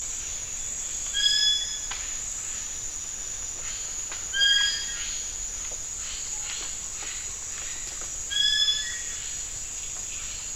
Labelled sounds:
White-bellied Parrot (Pionites leucogaster)
- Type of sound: call
- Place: Rio Cristalino Jungle Lodge, Mato Grosso, Brazil
- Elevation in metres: 200
- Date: 2005-07-23 09:30
- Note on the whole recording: ID certainty 100%. (Archiv. tape 373 side B track 30 seq. A)